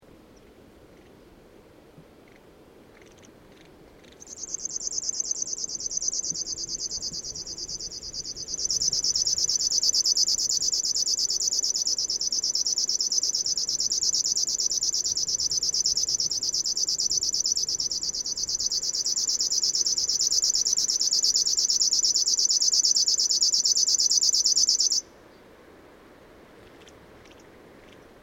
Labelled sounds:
River Warbler (Locustella fluviatilis)
- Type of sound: song
- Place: Horni Lipka, Kralicky Sneznik Mts., Eastern Bohemia, Czech Republic
- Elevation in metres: 600
- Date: 2008-07-05 18:17